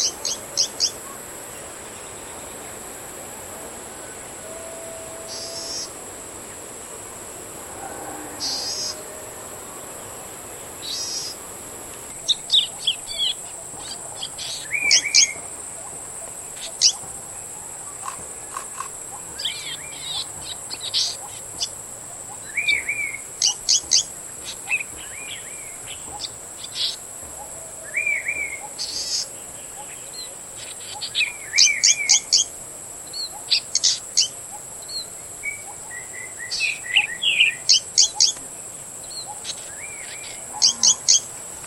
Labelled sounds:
Golden-headed Cisticola (Cisticola exilis)